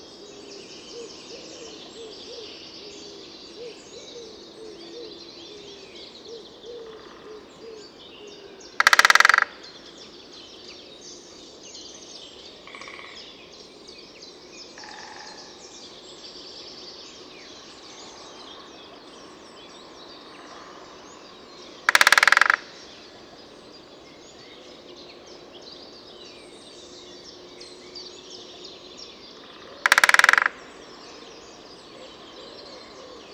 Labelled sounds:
Great Spotted Woodpecker (Dendrocopos major)
- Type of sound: drumming